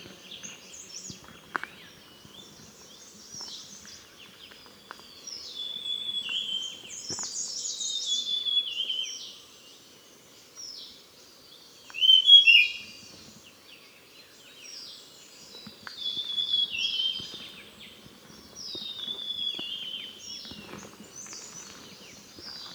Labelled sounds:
Blue-fronted Robin (Cinclidium frontale)
- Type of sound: song